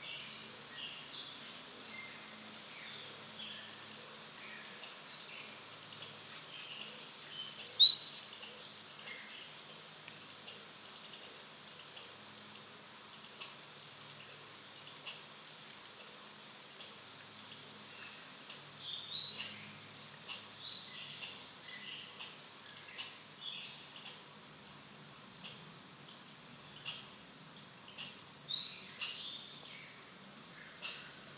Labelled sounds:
Black-throated Green Warbler (Setophaga virens)
- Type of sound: song